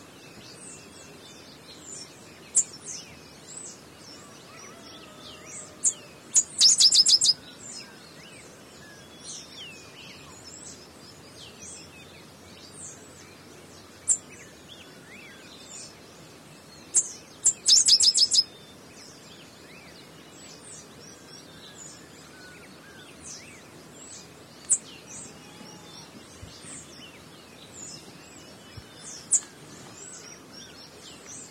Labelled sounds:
Pale-headed Brushfinch (Atlapetes pallidiceps)
- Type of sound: subsong